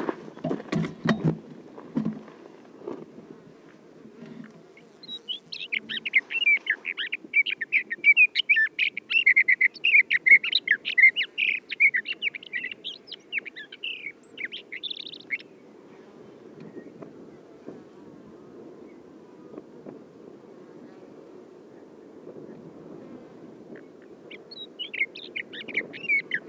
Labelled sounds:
Sage Thrasher (Oreoscoptes montanus)
- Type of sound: song